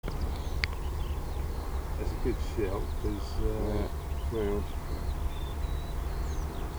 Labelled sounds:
Red-throated Pipit (Anthus cervinus)
- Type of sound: flight call
- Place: Sheringham, North Norfolk District, Norfolk, England, United Kingdom
- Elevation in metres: 10
- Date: 2018-05-07 08:00